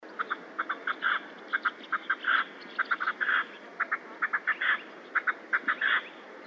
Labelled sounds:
Red-legged Partridge (Alectoris rufa)
- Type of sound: song
- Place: Embassament d'Utxesa-Secà, Segrià, Catalunya, Spain
- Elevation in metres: 160
- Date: 2010-08-23 9:30